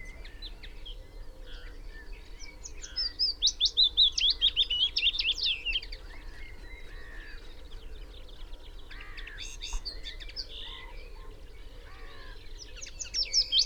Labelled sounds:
Willow Warbler (Phylloscopus trochilus)
- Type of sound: song